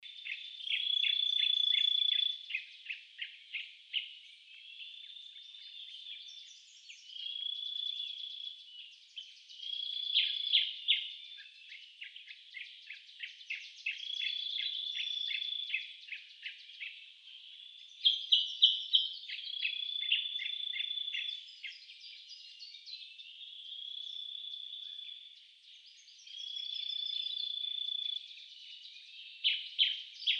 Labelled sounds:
Chestnut-throated Apalis (Apalis porphyrolaema)
- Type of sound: song
- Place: Kirinyaga County, Kenya
- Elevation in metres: 2050
- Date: 2018-11-14 10:27